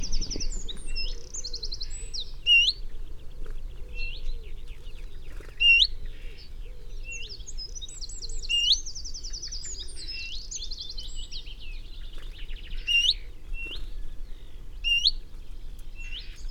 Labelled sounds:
Willow Warbler (Phylloscopus trochilus)
- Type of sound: call
- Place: Ryedale District (near Helperthorpe), North Yorkshire, England, United Kingdom
- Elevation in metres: 80
- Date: 2010-06-01 06:33